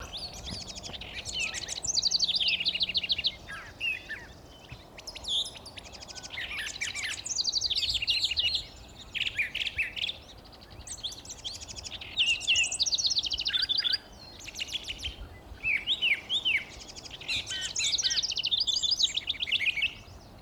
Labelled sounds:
Brown Thrasher (Toxostoma rufum)
- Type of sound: song
- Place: Escanaba, Delta County, Michigan, United States
- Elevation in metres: 180
- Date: 2024-05-04 09:30